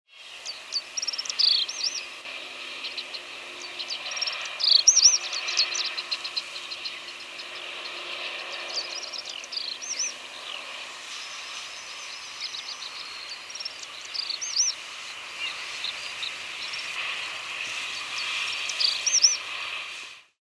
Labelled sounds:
Robin Accentor (Prunella rubeculoides)
- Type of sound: song
- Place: Mountains SW of Koko Nor, Qinghai, China
- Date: 2019-07-10 09:00